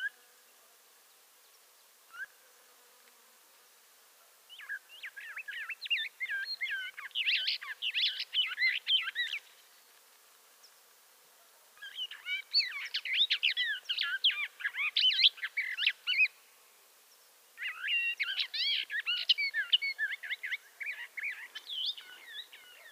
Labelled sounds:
Grey Thrasher (Toxostoma cinereum)
- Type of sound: song